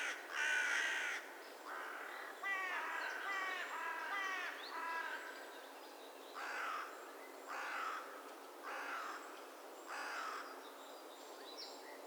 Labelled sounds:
Hooded Crow (Corvus cornix)